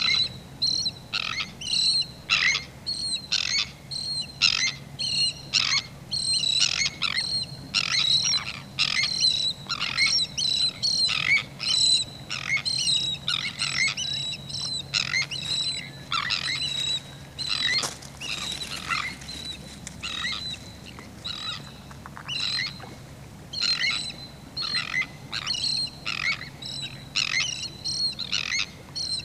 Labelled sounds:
Sandwich Tern (Thalasseus sandvicensis)
- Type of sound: nocturnal flight call